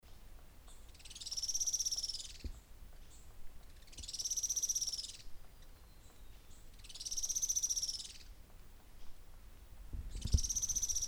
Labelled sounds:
Olive Spinetail (Cranioleuca obsoleta)
- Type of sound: song
- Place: Prefectura de Garabí, Corrientes, Argentina
- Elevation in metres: 80
- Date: 2011-07-22